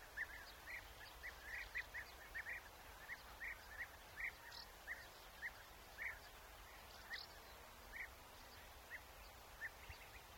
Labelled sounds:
European Bee-eater (Merops apiaster)